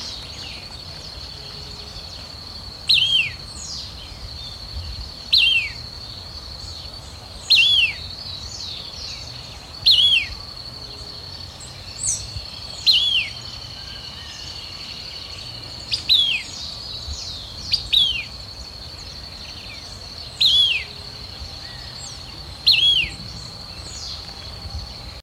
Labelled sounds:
Small-billed Elaenia (Elaenia parvirostris)
- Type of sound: call